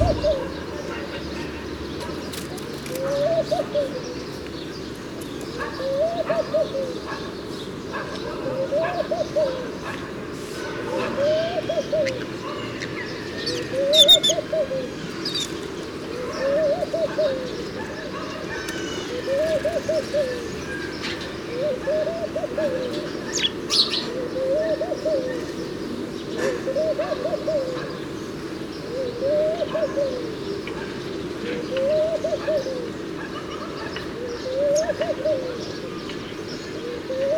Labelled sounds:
Laughing Dove (Spilopelia senegalensis)
- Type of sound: song